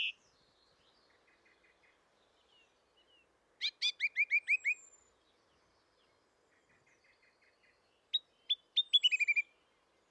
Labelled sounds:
Song Thrush (Turdus philomelos)